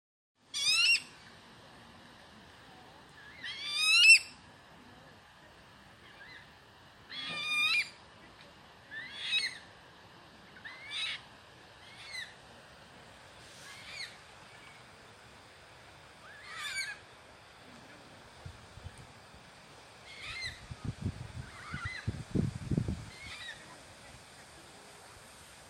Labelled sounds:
Eurasian Coot (Fulica atra)
- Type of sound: begging call
- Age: nestling
- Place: Stockholm, Stockholm Municipality, Stockholms län, Sweden
- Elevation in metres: 20
- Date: 2020-07-30 12:00
- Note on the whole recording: Recording not modified.Three jung begging